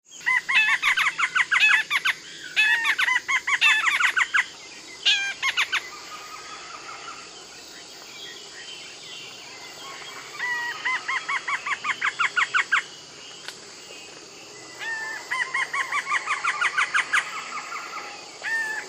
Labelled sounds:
Biak Paradise Kingfisher (Tanysiptera riedelii)
- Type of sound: call
- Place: Biak Island, Papua, Indonesia
- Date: 2009-08-08